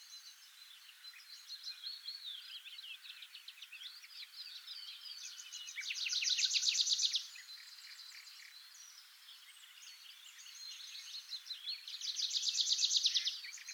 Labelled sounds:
Tree Pipit (Anthus trivialis)
- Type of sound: song